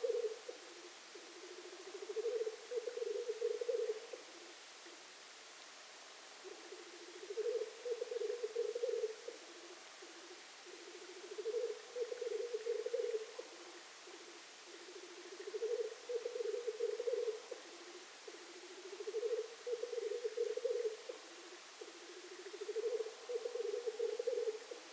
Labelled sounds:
Black Grouse (Lyrurus tetrix)